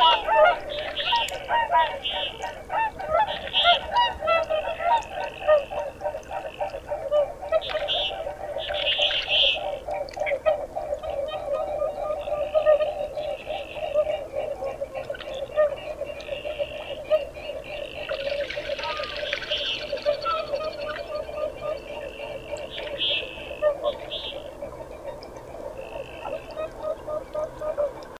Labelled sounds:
Common Goldeneye (Bucephala clangula)
- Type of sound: song